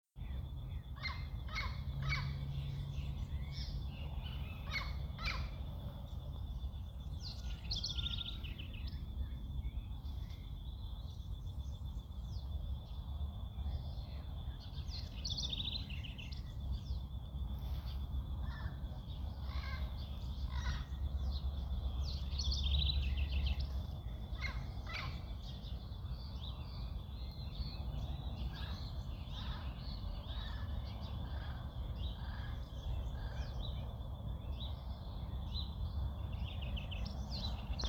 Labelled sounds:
Turquoise-fronted Amazon (Amazona aestiva)
- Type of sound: call
- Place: Puerto Iguazú, Iguazú, Misiones, Argentina
- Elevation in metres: 170
- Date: 2023-08-09